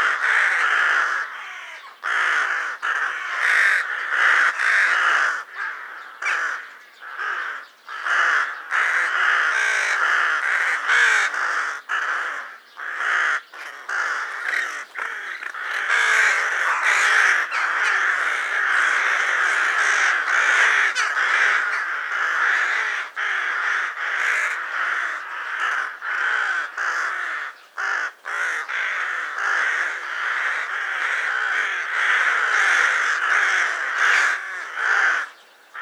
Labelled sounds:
Rook (Corvus frugilegus)
- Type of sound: call